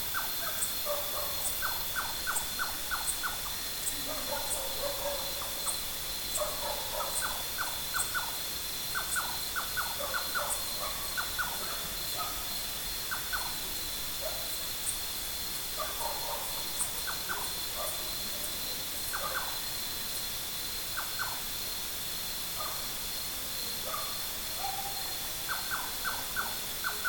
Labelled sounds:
Philippine Nightjar (Caprimulgus manillensis)
- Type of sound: call